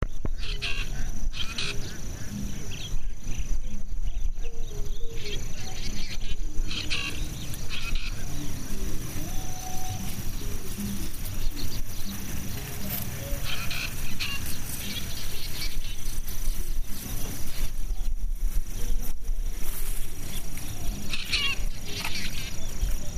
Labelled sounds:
Black Drongo (Dicrurus macrocercus)
- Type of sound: call
- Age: adult
- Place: Wakema (near Shwelaung), Myaungmya, Ayeyarwady, Myanmar
- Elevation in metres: 0
- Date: 2023-02-14 08:30